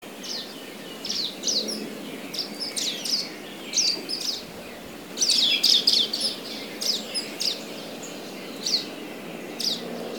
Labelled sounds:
Mauritius Grey White-eye (Zosterops mauritianus)
- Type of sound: call
- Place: Curepipe, Plaines Wilhems, Mauritius
- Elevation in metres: 600
- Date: 2014-12-09 09:00